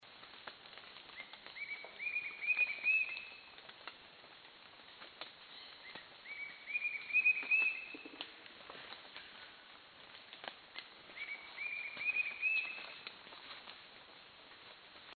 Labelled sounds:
Bright-rumped Attila (Attila spadiceus)
- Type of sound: song
- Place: Finca El Progreso - Vd El Danubio; Solano, Caquetá, Colombia
- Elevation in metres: 200
- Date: 2020-12-09 07:00